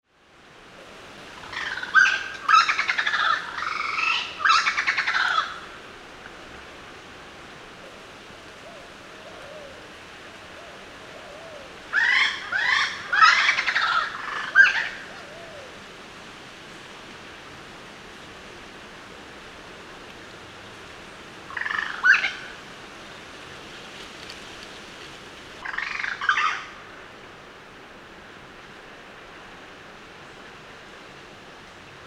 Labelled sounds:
White-necked Crow (Corvus leucognaphalus)
- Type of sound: call
- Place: Rabo de Gato, Independencia, Dominican Republic
- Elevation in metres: 400
- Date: 2016-02-14 16:30